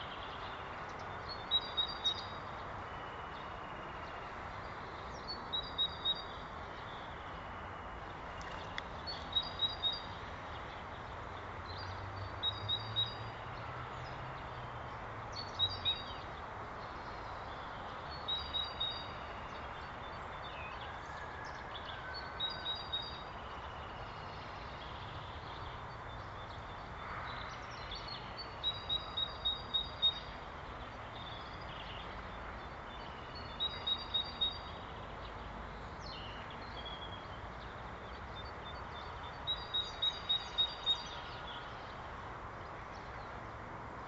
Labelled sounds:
Great Tit (Parus major)